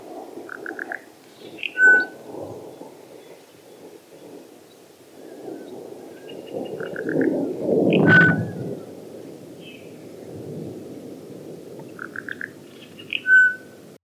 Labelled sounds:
Bokmakierie (Telophorus zeylonus)
- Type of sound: duet
- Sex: female, male
- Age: adult
- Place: City of Matlosana (near Klerksdorp), Southern DC, North West, South Africa
- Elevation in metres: 1400
- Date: 2021-03-21 15:30
- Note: The bird recorded in XC630776 and XC 630923 then showed itself with this call